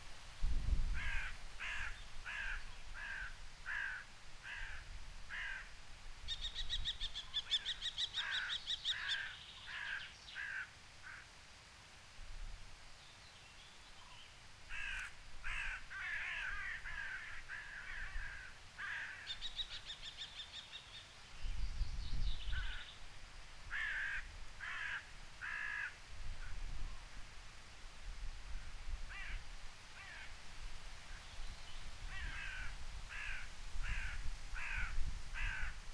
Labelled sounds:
Common Kestrel (Falco tinnunculus)